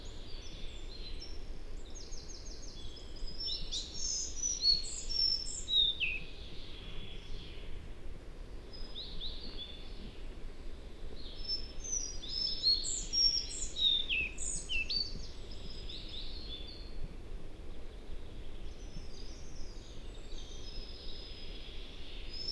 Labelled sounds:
Collared Flycatcher (Ficedula albicollis)
- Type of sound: call, song
- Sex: male
- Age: adult
- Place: Arrondissement de Verdun (near Mangiennes), Meuse, Grand Est, France
- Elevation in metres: 200
- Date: 2023-05-29 10:00